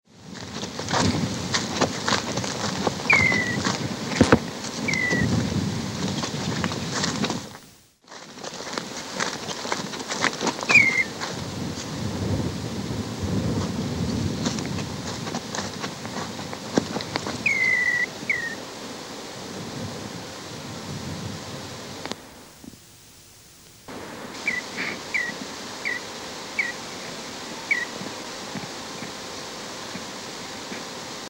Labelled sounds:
Tawny-throated Dotterel (Oreopholus ruficollis)
- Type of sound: flight call
- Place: Arequipa: San Camillo, Peru
- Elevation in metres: 1300
- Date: 1983-07-29
- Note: Irrigated farmland in bare desert